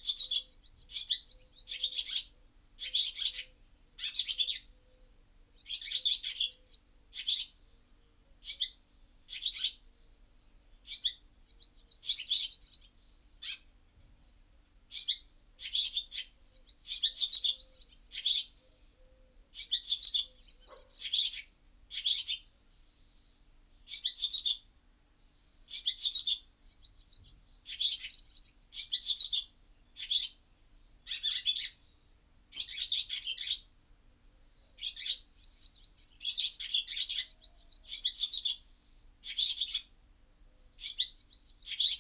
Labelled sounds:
Barn Swallow (Hirundo rustica)
- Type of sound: song